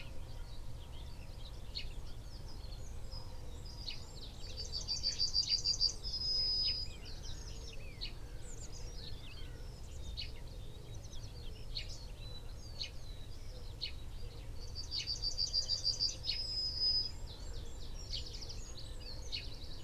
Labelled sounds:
Common Chiffchaff (Phylloscopus collybita)